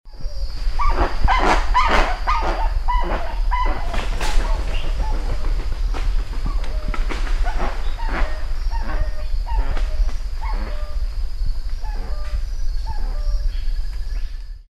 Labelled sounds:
Spix's Guan (Penelope jacquacu)
- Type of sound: call
- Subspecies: jacquacu
- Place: ARCC, Madre de Dios, Peru
- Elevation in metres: 150
- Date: 2009-07-26 16:55
- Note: First flushing, then another individual perched